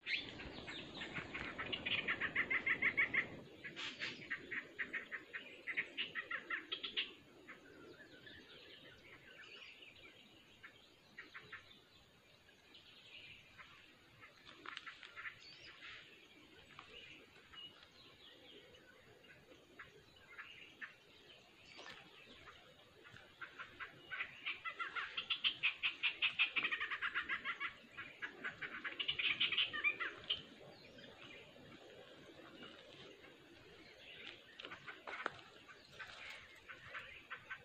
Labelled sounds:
Northern Brownbul (Phyllastrephus strepitans)
- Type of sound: call
- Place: Fish Eagle point, Mkinga, Tanga, Tanzania
- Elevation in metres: 0
- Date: 2022-10-01 6:38